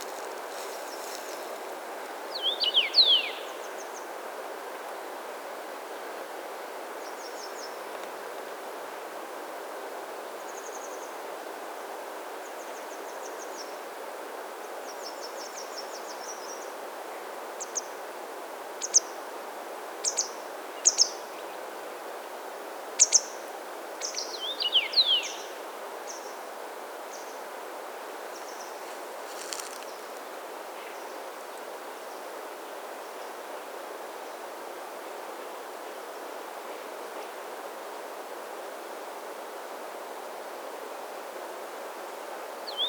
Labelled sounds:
Common Rosefinch (Carpodacus erythrinus)
- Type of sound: song